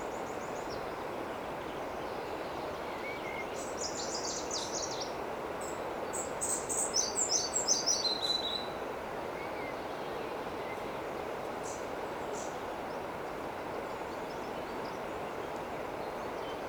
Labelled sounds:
Red-breasted Flycatcher (Ficedula parva)
- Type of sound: song